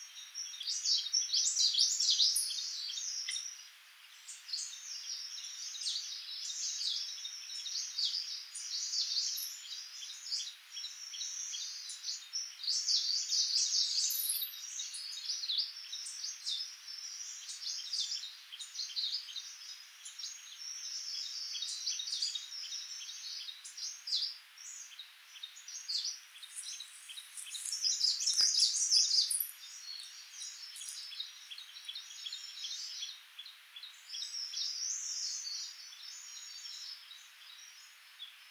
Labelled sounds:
Blyth's Leaf Warbler (Phylloscopus reguloides)
- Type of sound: song